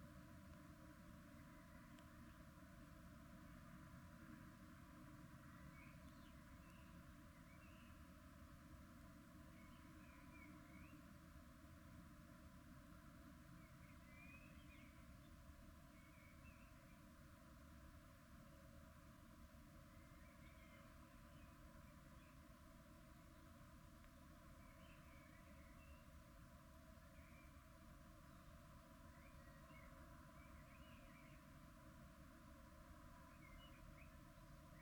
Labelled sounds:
Common Blackbird (Turdus merula)
- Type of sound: dawn song